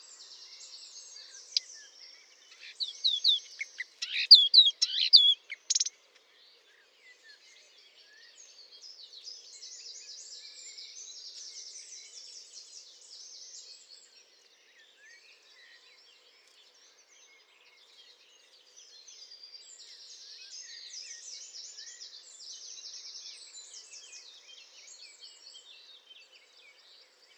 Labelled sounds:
Marsh Warbler (Acrocephalus palustris)
- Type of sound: mimicry/imitation, song
- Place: Gif-sur-Yvette, Essonne, Île-de-France, France
- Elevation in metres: 60
- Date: 2020-05-22 06:00